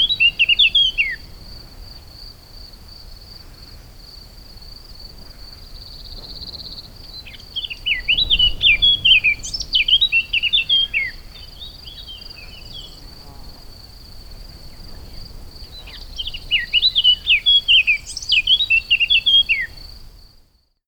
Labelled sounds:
Eurasian Blackcap (Sylvia atricapilla)
- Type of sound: song